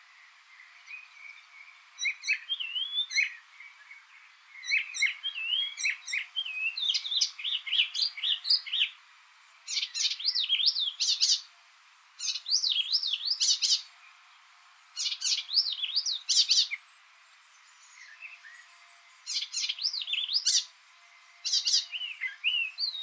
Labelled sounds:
Icterine Warbler (Hippolais icterina)
- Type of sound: song